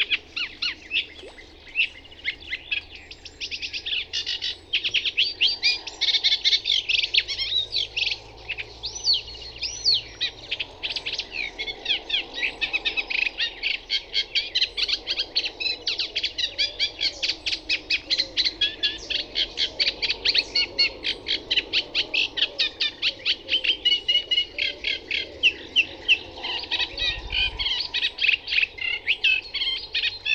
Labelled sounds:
Eurasian Reed Warbler (Acrocephalus scirpaceus)
- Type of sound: song